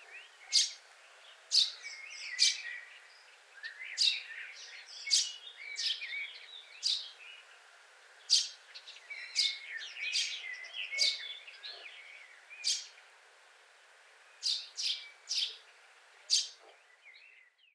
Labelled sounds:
Eurasian Tree Sparrow (Passer montanus)
- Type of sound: call